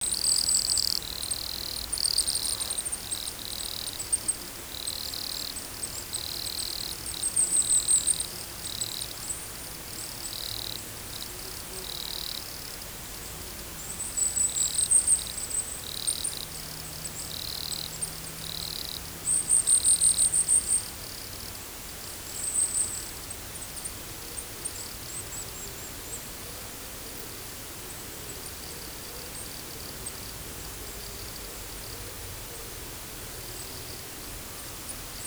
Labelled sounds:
Wood Cricket (Nemobius sylvestris)
- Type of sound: calling song
- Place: Belgium, W. Herbeumont, near Brebis
- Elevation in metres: 400
- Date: 1994-08-23